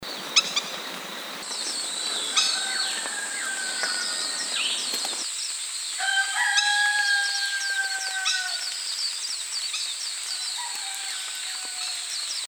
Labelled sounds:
Crested Kingfisher (Megaceryle lugubris)
- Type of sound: flight call
- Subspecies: guttulata
- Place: near Dongzhai Nature Reserve, Henan Province, China
- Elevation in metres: 120
- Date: 2014-06-15 05:26
- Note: Two brief flight cuts taken a minute or so apart joined together